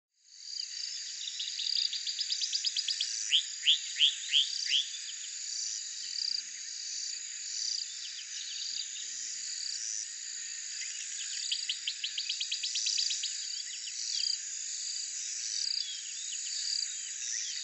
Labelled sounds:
Red-faced Cisticola (Cisticola erythrops)
- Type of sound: song
- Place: Tzaneen area, Limpopo, South Africa
- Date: 2013-02-05 08:00